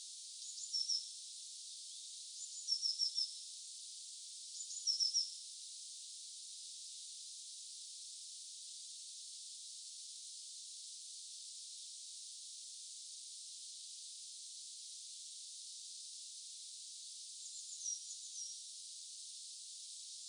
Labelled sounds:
Eurasian Blue Tit (Cyanistes caeruleus)